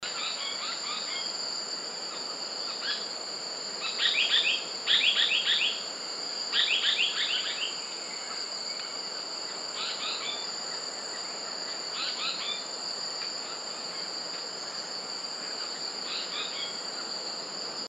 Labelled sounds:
Blyth's Paradise Flycatcher (Terpsiphone affinis)
- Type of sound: call
- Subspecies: procera
- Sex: male
- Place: Simeulue Timur, Kabupaten Simeulue, Aceh, Indonesia
- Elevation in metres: 20
- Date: 2019-09-02 07:29